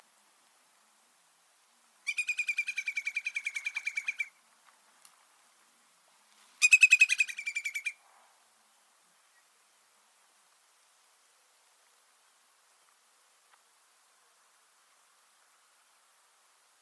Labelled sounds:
Eurasian Whimbrel (Numenius phaeopus)
- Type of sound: alarm call, call
- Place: Gaddstadaflatir camping (near Hella), Rangárþing ytra, Iceland
- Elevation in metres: 20
- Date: 2023-07-10 21:00